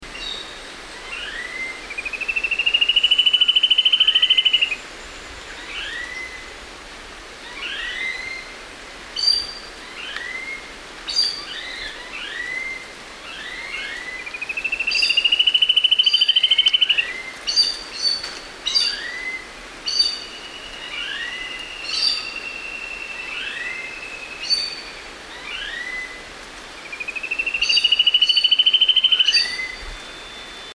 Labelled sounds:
Humaita Antbird (Myrmelastes humaythae)
- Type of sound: song
- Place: Bolpebra, Nicolas Suarez, Pando Department, Bolivia
- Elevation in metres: 280
- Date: 2019-08-17 10:35